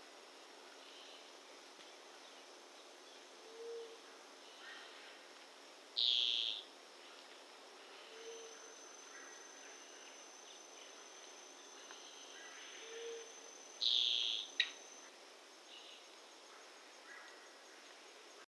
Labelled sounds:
White-crowned Manakin (Pseudopipra pipra)
- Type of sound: song